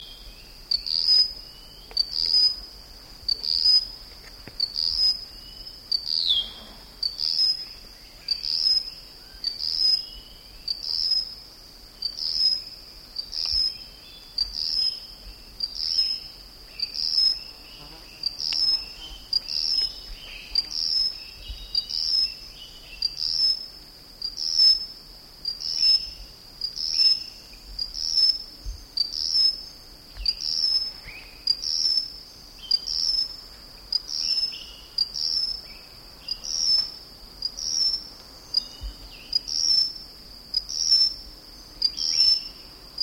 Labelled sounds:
Buru Bush Warbler (Locustella disturbans)
- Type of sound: song
- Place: Buru; a few km from Danau Rana, Indonesia
- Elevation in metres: 1050
- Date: 1999-01-06
- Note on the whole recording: Should be treated as a good species, endemic to Buru. Previously published on AVoCet as AV4155. Certainty: 100%. ID determined by: not specifically indicated; clearly a Bradypterus. GPS: estimate from Google Earth. Habitat: in quite thick understorey, a lot of ferns, a couple of ravines in primary forest. disyllabic buzzing call